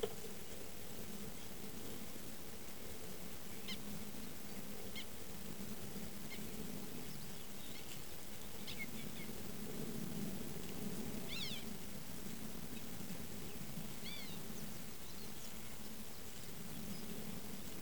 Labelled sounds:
Black-tailed Godwit (Limosa limosa)
- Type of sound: call
- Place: Tacumshin Lake (East End), County Wexford, Ireland
- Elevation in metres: 0
- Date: 2023-08-27 01:00